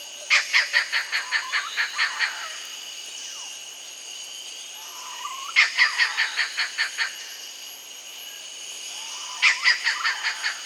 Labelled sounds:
Stork-billed Kingfisher (Pelargopsis capensis)
- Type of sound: call